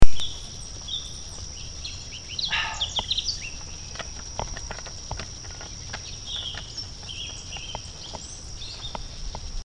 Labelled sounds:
Yellow-legged Thrush (Turdus flavipes)
- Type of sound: song
- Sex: male
- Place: La Puente, Bruzual, Yaracuy, Venezuela
- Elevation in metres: 1000
- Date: 2017-04-12 10:00
- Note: Borde del bosque nublado, en la cima de un árbol de unos 15 metros, el árbol estaba sin forraje